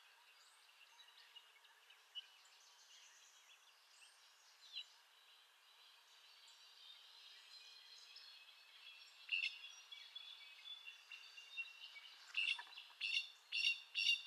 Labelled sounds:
Brown-backed Solitaire (Myadestes occidentalis)
- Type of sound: song